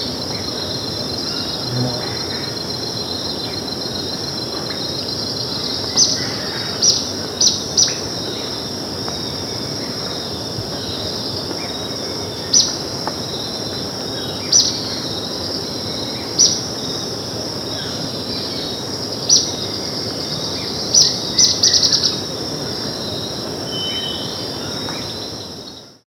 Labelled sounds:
Ornate Flycatcher (Myiotriccus ornatus)
- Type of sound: dawn song